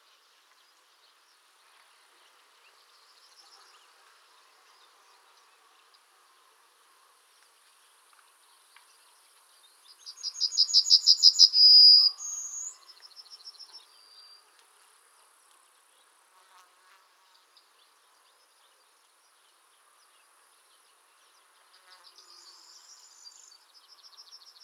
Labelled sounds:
Yellowhammer (Emberiza citrinella)
- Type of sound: song